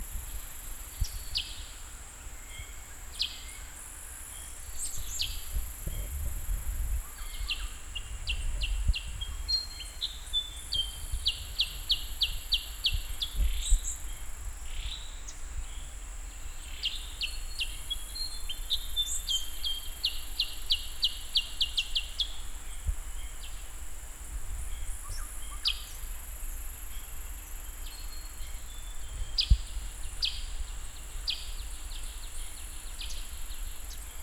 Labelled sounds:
Black-headed Bulbul (Brachypodius melanocephalos)
- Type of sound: song
- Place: Planted Forests Zone, Wildlife Buffer, Sarawak, Malaysia
- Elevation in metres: 60
- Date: 2011-04-01 16:00